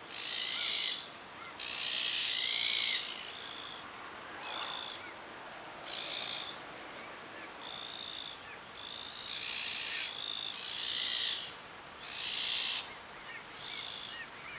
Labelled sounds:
Iberian Magpie (Cyanopica cooki)